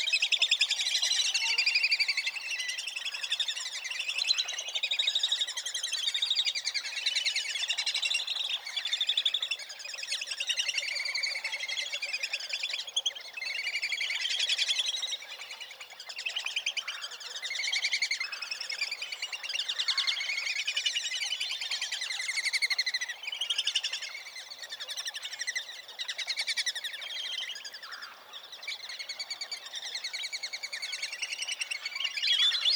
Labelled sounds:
Black-bellied Whistling Duck (Dendrocygna autumnalis)
- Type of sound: call